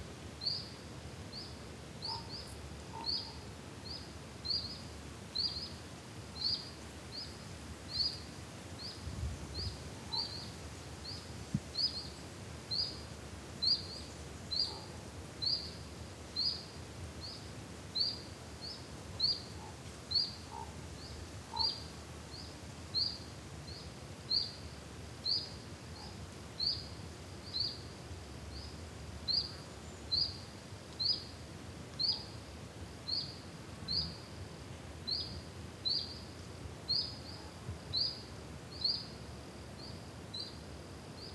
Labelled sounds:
Common Chiffchaff (Phylloscopus collybita)